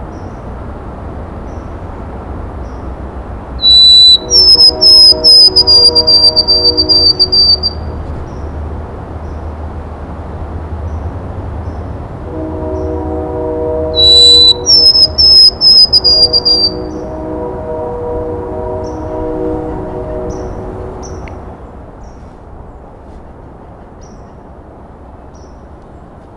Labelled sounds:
White-throated Sparrow (Zonotrichia albicollis)
- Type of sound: song